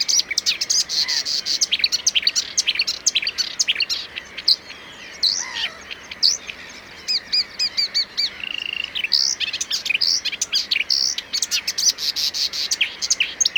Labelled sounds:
Marsh Warbler (Acrocephalus palustris)
- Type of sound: song